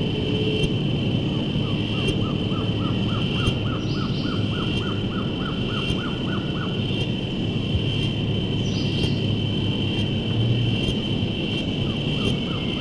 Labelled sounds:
Great Curassow (Crax rubra)
- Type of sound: song